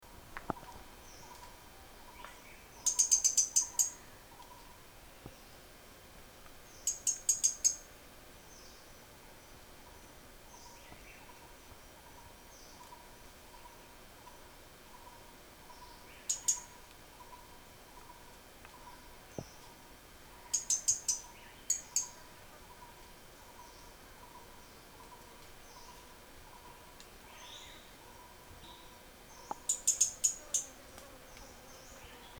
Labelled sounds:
Hainan Blue Flycatcher (Cyornis hainanus)
- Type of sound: call
- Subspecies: hainanus
- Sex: female
- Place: Sangkrous Preychheu Community Forest, Cambodia
- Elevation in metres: 60
- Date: 2010-11-13 09:50